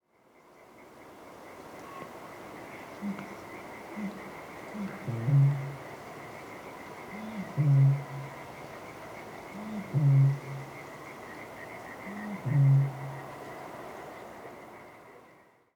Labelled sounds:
Eurasian Bittern (Botaurus stellaris)
- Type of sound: song
- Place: Gmina Wyry (near Wyry), Powiat mikołowski, Śląskie, Poland
- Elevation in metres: 260
- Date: 2021-04-21 20:25